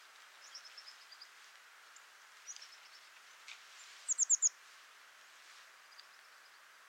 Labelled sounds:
Buff-bellied Pipit (Anthus rubescens)
- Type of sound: flight call
- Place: Arrondissement de Quimper (near Île de Sein), Finistere, Brittany, France
- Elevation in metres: 0
- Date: 2023-10-04 11:30